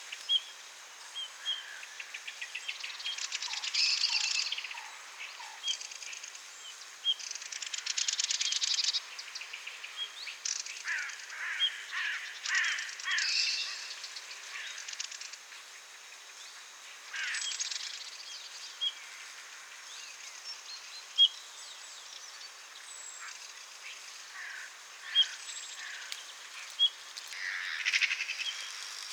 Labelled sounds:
Eurasian Bullfinch (Pyrrhula pyrrhula)
- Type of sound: call
- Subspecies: europaea
- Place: Herblay, Val-d'Oise, Île-de-France, France
- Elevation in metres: 20
- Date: 2020-01-11 08:30